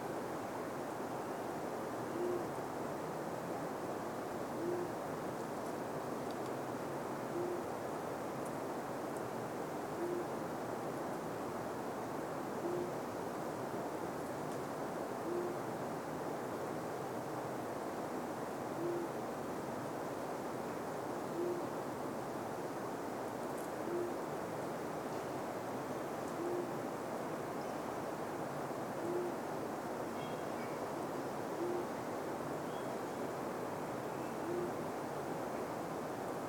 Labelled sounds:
Long-eared Owl (Asio otus)
- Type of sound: song